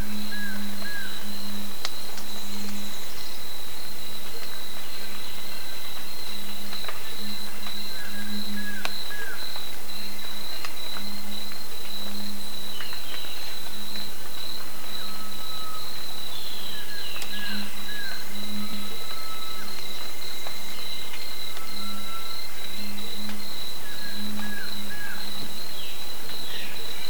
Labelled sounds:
Collared Trogon (Trogon collaris)
- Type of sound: song